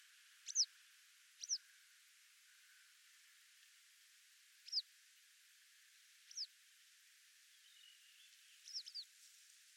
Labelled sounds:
Western Yellow Wagtail (Motacilla flava)
- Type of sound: flight call
- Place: Arles, Bouches-du-Rhône, Provence-Alpes-Côte d'Azur, France
- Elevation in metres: 0
- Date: 2019-09-14 09:30